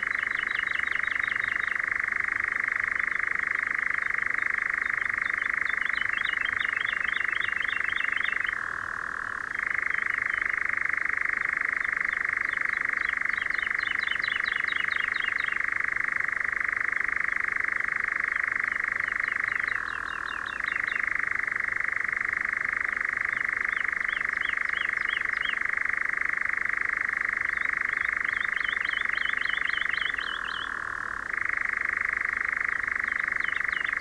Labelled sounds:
European Nightjar (Caprimulgus europaeus)
- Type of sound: song